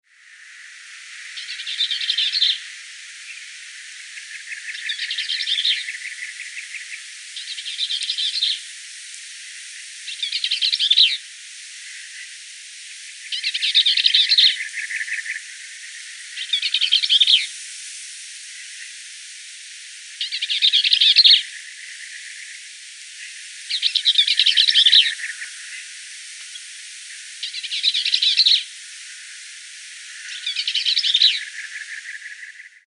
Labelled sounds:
Bell's Vireo (Vireo bellii)
- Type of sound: song
- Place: Alpine, Brewster County, Texas, United States
- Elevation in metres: 1500
- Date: 2018-05-03 10:55